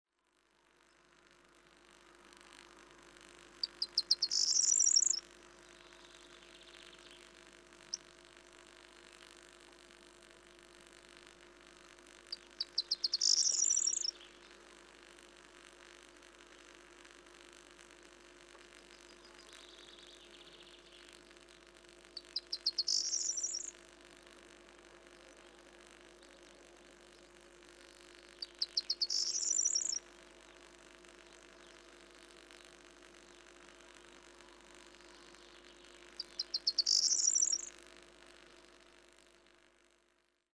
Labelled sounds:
Corn Bunting (Emberiza calandra)
- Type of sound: call, song
- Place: Pietkowo, Podlaskie Voivodeship, Poland
- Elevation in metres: 130
- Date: 2017-06-18 17:30